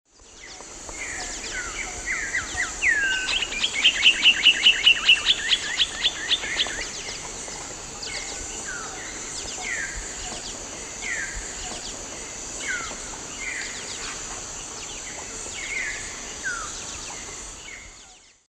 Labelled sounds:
Blue-grey Saltator (Saltator coerulescens)
- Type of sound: call, song
- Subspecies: azarae
- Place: Orellana: 'Maxus' road km 37 (27 km SSE Pompeya), Ecuador
- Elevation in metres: 275